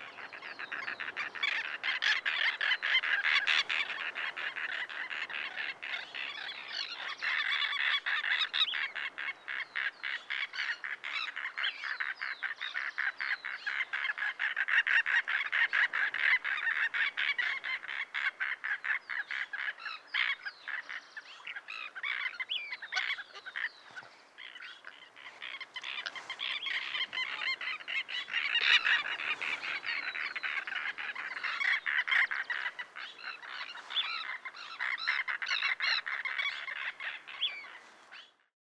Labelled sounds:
South American Tern (Sterna hirundinacea)
- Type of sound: call